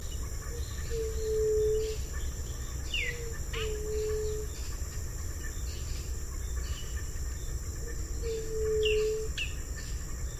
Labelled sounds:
White-tipped Dove (Leptotila verreauxi)
- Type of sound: song
- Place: Cosoleacaque, Veracruz, Mexico
- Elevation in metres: 10
- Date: 2016-08-18 09:00